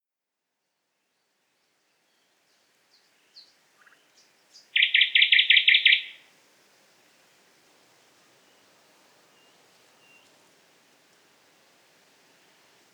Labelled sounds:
Thrush Nightingale (Luscinia luscinia)
- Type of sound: song
- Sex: male
- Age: adult
- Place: Lelystad, Flevoland, Netherlands
- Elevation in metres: 0
- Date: 2022-05-26 22:04